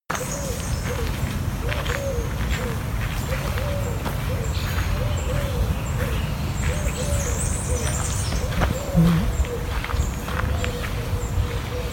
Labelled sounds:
European Serin (Serinus serinus)
- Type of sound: call
- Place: Albereda (riu) - Illes Canàries (near Valencia), Valencia, Comunidad Valenciana, Spain
- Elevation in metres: 10
- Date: 2019-06-09 15:00